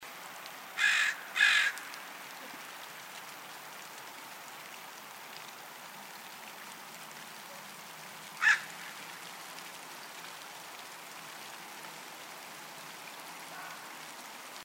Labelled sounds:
American Crow (Corvus brachyrhynchos)
- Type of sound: call
- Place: Anchorage, Anchorage, Alaska, United States
- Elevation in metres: 30
- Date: 2015-10-07 14:30
- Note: Natural calls from bird that had been foraging on ground in park at shore of lake before it flew up into some birches nearby (out of sight) and vocalized twice (one bout captured here). Apparently at the northern boundary of the species' range